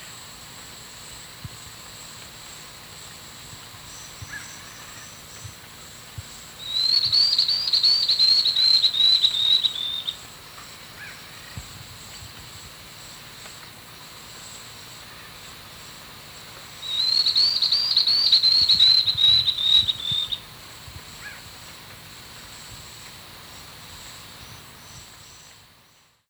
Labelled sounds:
Spotted Antbird (Hylophylax naevioides)
- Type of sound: song